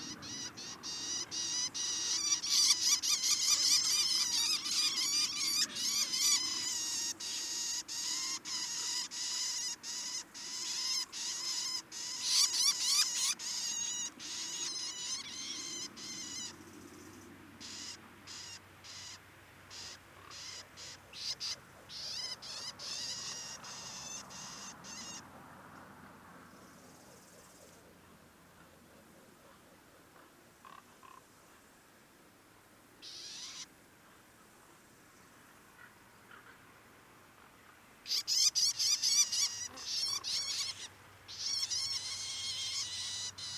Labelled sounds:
Red-backed Shrike (Lanius collurio)